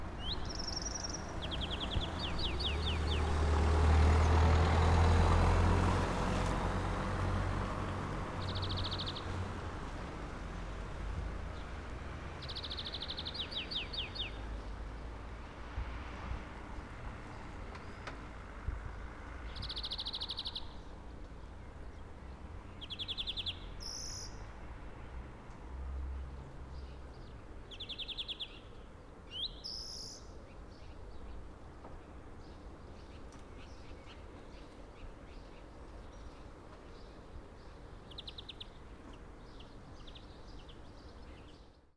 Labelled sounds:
European Greenfinch (Chloris chloris)
- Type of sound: song
- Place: Leszno, Leszno, Wielkopolskie, Poland
- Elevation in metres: 110
- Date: 2020-07-09 20:17
- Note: Recording modifications: No edits. ZOOM H1n